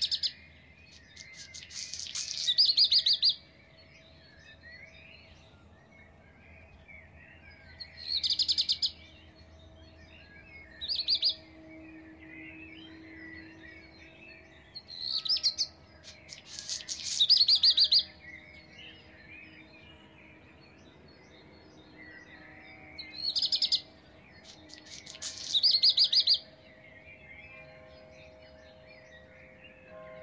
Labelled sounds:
Black Redstart (Phoenicurus ochruros)
- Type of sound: song